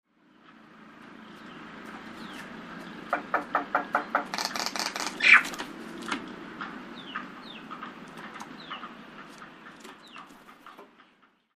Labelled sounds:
Common Myna (Acridotheres tristis)
- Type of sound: call, song
- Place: Arutanga, Aitutaki, Cook Islands, New Zealand
- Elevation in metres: 0
- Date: 2012-07-25 08:13
- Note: Bird sitting on breakfast table. Only seen through the blinds of a window. Unfortunately unclear if that knocking sound is a vocal imitation or indeed the bird knocking on the table with its bill. Recording Equipment: 2 x Sennheiser mkh 20, Sound Devices 702